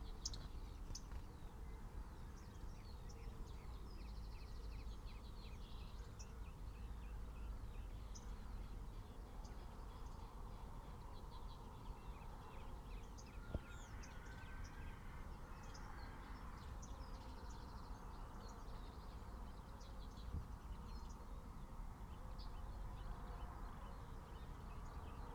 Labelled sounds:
Yellowhammer (Emberiza citrinella)
- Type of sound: call